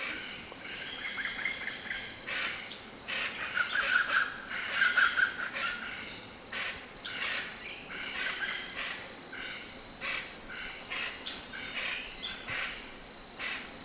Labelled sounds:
Plain Chachalaca (Ortalis vetula)